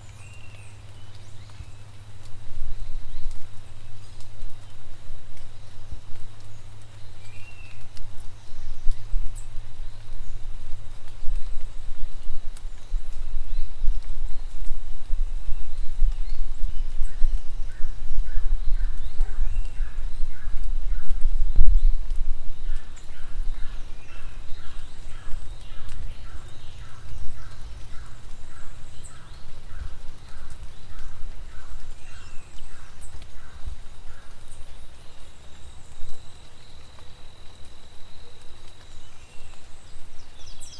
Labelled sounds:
Chestnut Wood Quail (Odontophorus hyperythrus)
- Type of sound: call